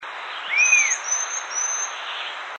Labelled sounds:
Buff-banded Tyrannulet (Mecocerculus hellmayri)
- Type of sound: call
- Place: Tariquia, Los Pinos, Tarija, Bolivia
- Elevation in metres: 1700
- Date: 2005-01-18 6:54